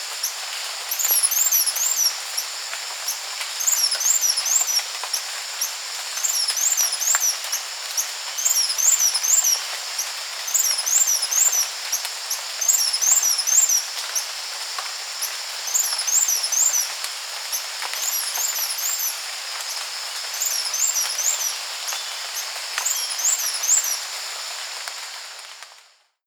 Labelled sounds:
Straight-billed Hermit (Phaethornis bourcieri)
- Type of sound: song
- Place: Parque Nacional Yasuní, Orellana, Ecuador
- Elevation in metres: 240
- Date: 2019-05-28 10:00